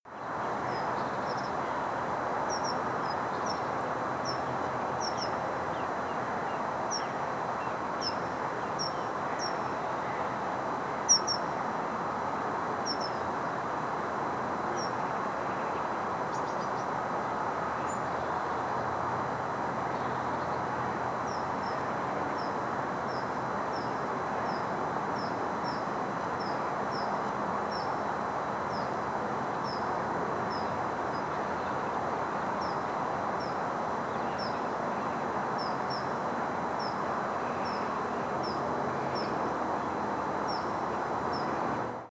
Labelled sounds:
Dunnock (Prunella modularis)
- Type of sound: call
- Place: Monument A Georges Brugmann (near Jette), Bruxelles, Belgium
- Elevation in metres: 40
- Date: 2019-09-15 08:35
- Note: Editing: amplify +15 db